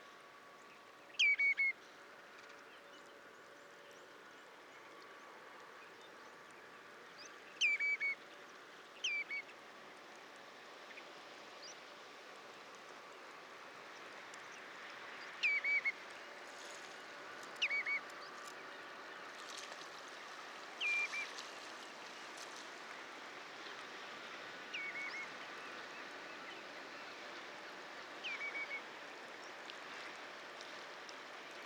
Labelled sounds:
Common Redshank (Tringa totanus)
- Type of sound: flight call